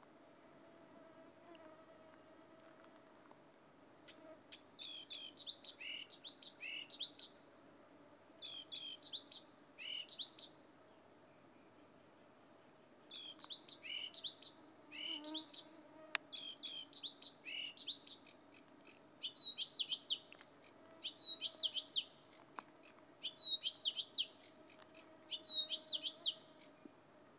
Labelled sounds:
Blyth's Reed Warbler (Acrocephalus dumetorum)
- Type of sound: song